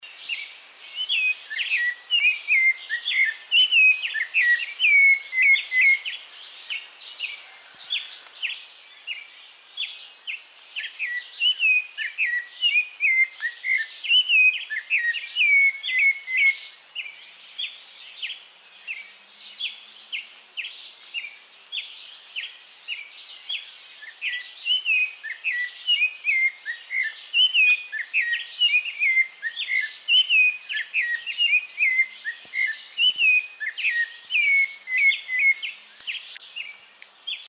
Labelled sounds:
Rufous-bellied Thrush (Turdus rufiventris)
- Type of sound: song
- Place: Ubatuba, SP. Corcovado, Brazil
- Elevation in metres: 30
- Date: 1996-11-15 06:00
- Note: Humid forest at the foot of the Serra do Mar